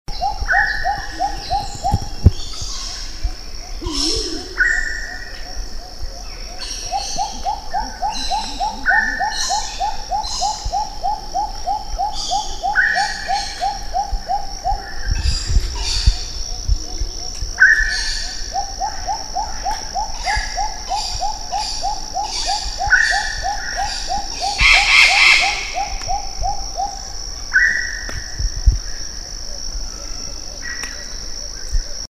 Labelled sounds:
Amboyna Cuckoo-Dove (Macropygia amboinensis)
- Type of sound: song
- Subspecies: amboinensis
- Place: Seram, Indonesia